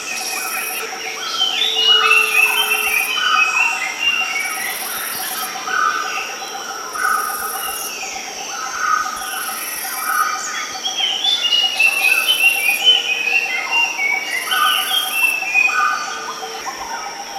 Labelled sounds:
Brown-capped Babbler (Pellorneum fuscocapillus)
- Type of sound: song
- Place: Gangawatakorale (near Kandy), Kandy, Central Province, Sri Lanka
- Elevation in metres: 550
- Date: 2007-03-16 06:30
- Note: Two in understorey in forest patch along road to Forest Office. Secondary song-type